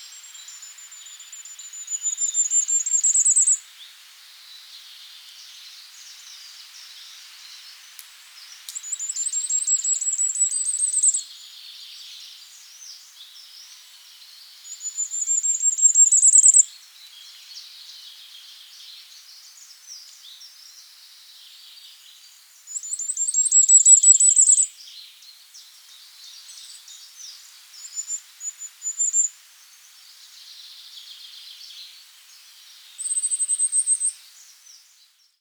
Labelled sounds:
Common Firecrest (Regulus ignicapilla)
- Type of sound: song